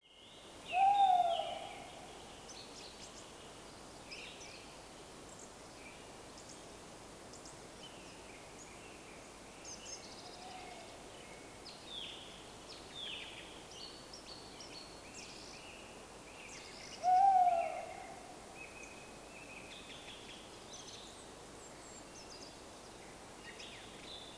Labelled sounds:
Tawny Owl (Strix aluco)
- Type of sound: song
- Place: Saint-Aventin, Haute-Garonne, Occitanie, France
- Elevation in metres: 1500
- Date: 2021-03-27 19:45
- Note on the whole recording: r05 + internal mics